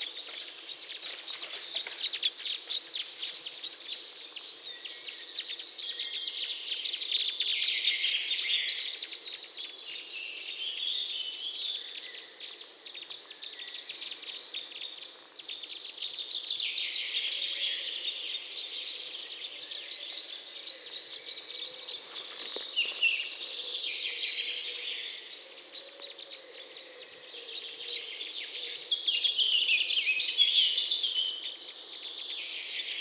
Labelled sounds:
Red Crossbill (Loxia curvirostra)